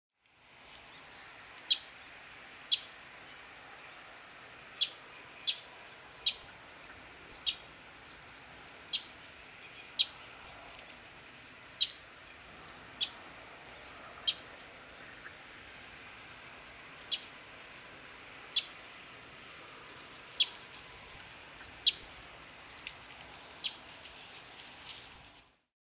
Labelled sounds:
Wilson's Warbler (Cardellina pusilla)
- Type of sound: call
- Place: Dairymart Ponds, San Diego County, California, United States
- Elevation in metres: 10
- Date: 2018-11-02 08:23